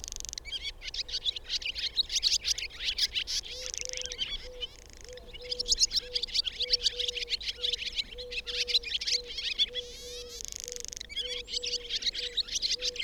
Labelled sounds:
Barn Swallow (Hirundo rustica)
- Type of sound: song